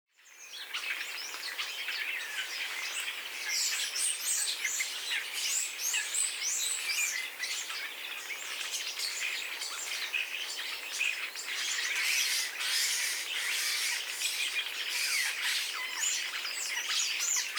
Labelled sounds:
Common Starling (Sturnus vulgaris)
- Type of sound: subsong, roosting
- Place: Knockabbey, Louth, County Louth, Ireland
- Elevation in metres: 40
- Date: 2021-02-19 05:30